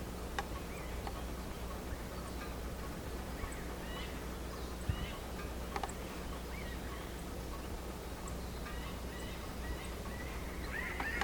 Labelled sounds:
Pinyon Jay (Gymnorhinus cyanocephalus)
- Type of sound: call